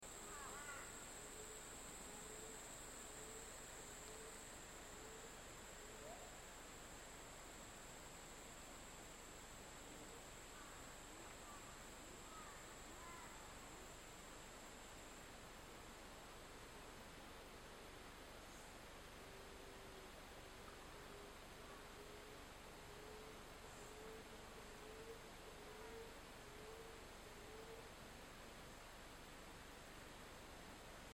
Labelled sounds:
Pacific Emerald Dove (Chalcophaps longirostris)
- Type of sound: call
- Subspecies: rogersi
- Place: Upper Duroby, Tweed Shire Council, New South Wales, Australia
- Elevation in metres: 140
- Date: 2016-12-24 14:00
- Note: The bird was in rainforest. Identified as Chalcophaps longirostris on xeno-canto